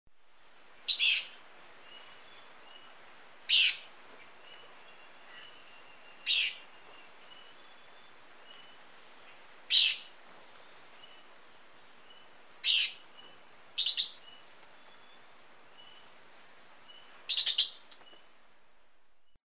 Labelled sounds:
Esmeraldas Antbird (Sipia nigricauda)
- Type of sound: call, calls
- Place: Esmeraldas: 7 km WNW Lita, Ecuador
- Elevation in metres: 900